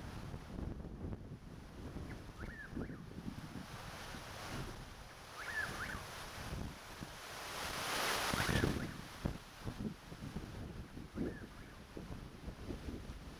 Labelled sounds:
Chuck-will's-widow (Antrostomus carolinensis)
- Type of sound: song